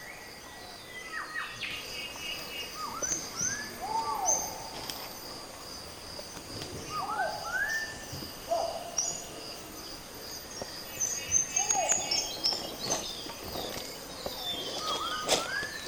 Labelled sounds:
Arafura Shrikethrush (Colluricincla megarhyncha)
- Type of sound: call
- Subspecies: megarhyncha
- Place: Lake Murray, Middle Fly, Western Province, Papua New Guinea
- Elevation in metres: 40
- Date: 2016-06-13 07:30